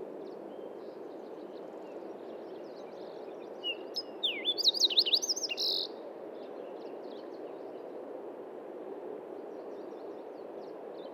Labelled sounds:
Thick-billed Fox Sparrow (Passerella megarhyncha)
- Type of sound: song